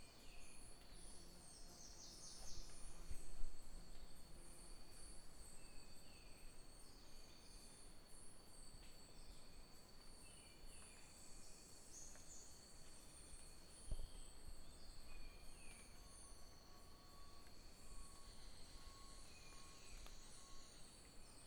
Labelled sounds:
Black Tinamou (Tinamus osgoodi)
- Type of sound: song